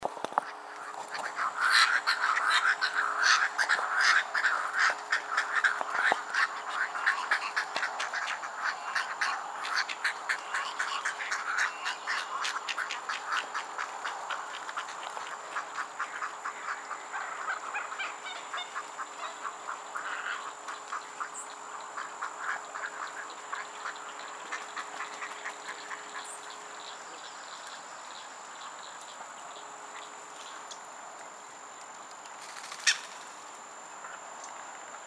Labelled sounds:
Little Blue Heron (Egretta caerulea)
- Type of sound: call
- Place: Lake Martin, St. Martin Parish, Louisiana, United States
- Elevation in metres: 0
- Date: 2014-03-27 11:00
- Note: Natural vocalizations from adults at nests in low shrubs (2-3m) in flooded forest. This low patch was the preferred nesting of the species, with white egrets, spoonbills, and other herons in taller trees around the Little Blues. Mostly squabbling notes as birds arrived and departed the nests, or got too close to adjacent nests. Some nests had eggs already. Dull hum from overhead electrical wires